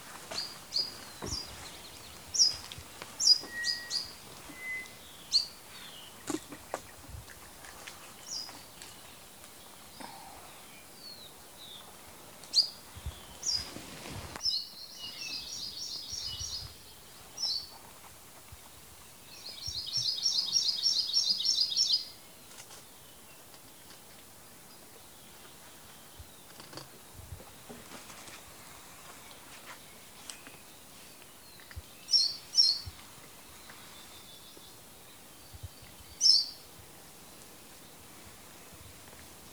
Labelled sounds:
Anianiau (Magumma parva)